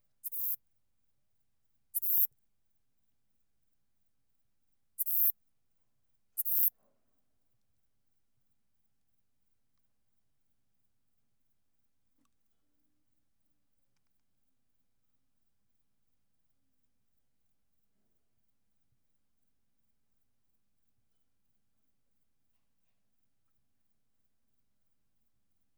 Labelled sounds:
Ephippiger diurnus
- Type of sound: calling song
- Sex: male
- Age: adult
- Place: Posbank, Netherlands
- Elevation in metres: 90
- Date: 1993-09-11
- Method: studio recording
- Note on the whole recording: m,ind.2,roep, in bak z.lamp, 18°C, setting:2,2